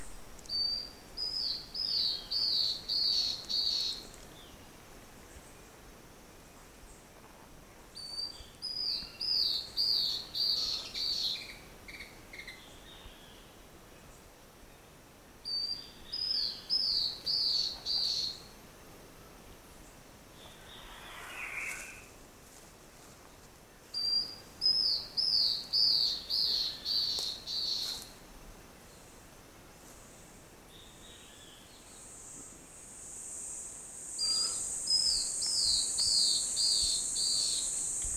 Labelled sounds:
Scaled Antbird (Drymophila squamata)
- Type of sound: song
- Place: Reserva Ecológica de Guapi Açu (REGUA), RJ, Brazil
- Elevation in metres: 30
- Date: 2022-09-21 11:30